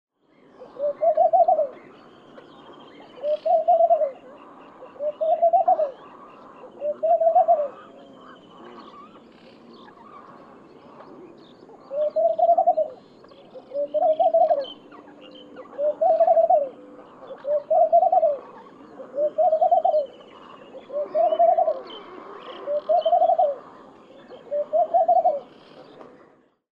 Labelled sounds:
Laughing Dove (Spilopelia senegalensis)